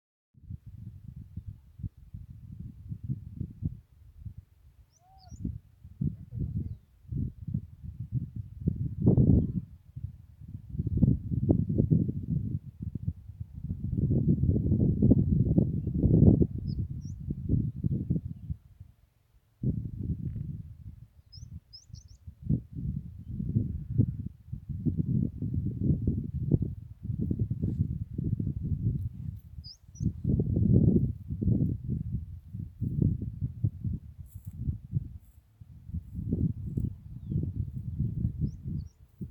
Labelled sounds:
Horned Lark (Eremophila alpestris)
- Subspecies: peregrina